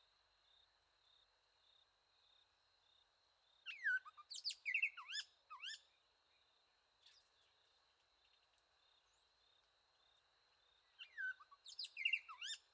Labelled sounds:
Blue Mockingbird (Melanotis caerulescens)
- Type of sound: song